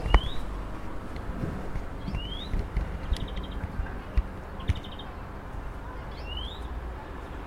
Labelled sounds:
European Greenfinch (Chloris chloris)
- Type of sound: song
- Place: Tarragonès (near Cambrils), Tarragona, Catalunya, Spain
- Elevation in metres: 30
- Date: 2020-07-14 17:00